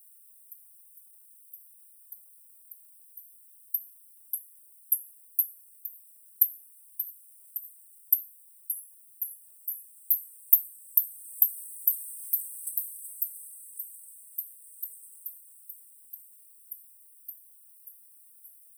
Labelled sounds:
European Free-tailed Bat (Tadarida teniotis)
- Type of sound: echolocation
- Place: Ezor Zihron Ya'akov (near Kerem Maharal), Hadera, Haifa District, Israel
- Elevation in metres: 140
- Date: 2023-03-21